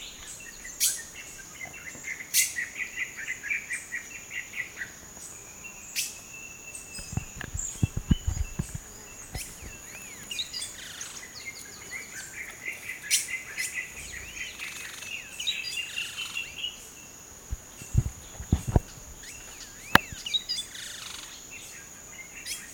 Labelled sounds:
Crested Malimbe (Malimbus malimbicus)